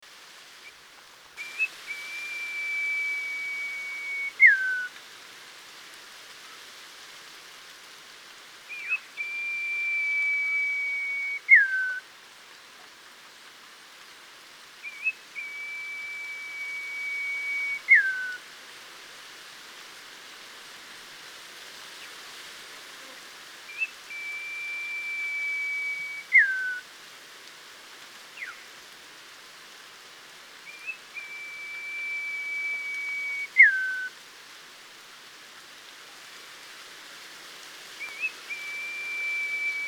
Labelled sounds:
Common Iora (Aegithina tiphia)
- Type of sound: song
- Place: Tmat Boey, Preah Vihear Province, Cambodia
- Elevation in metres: 70
- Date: 2012-12-28 11:18